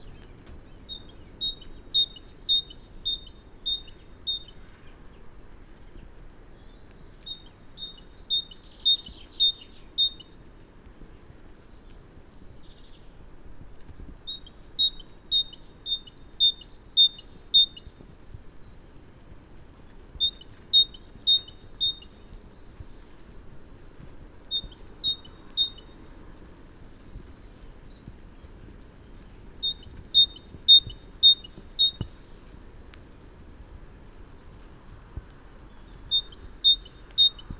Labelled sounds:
Great Tit (Parus major)
- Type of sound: song
- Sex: male
- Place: Dervaig, Argyll and Bute, Scotland, United Kingdom
- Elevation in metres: 0
- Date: 2013-04-14 07:49
- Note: Great tit song ... not filtered ... parabolic ... windy